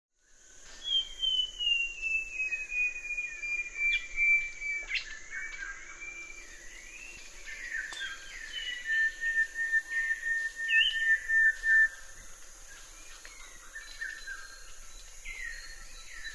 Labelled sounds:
Yellow Longbill (Macrosphenus flavicans)
- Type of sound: song
- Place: Budongo Eco lodge, Uganda
- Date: 2022-06-18 09:00